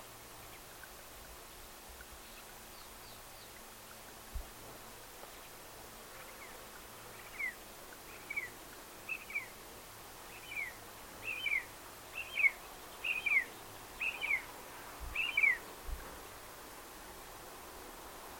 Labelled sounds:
Snow Partridge (Lerwa lerwa)
- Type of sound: call